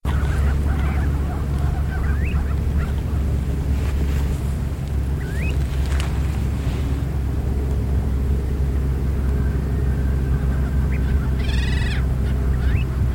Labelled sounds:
Snowy Plover (Charadrius nivosus)
- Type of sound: call
- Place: La Punta District, Callao, Callao, Peru
- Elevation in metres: 0
- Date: 2000-04-11 00:00